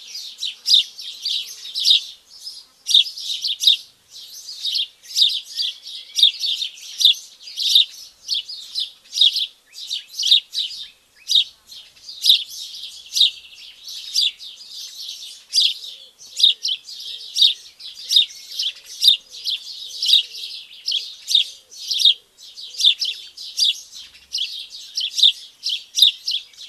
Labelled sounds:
House Sparrow (Passer domesticus)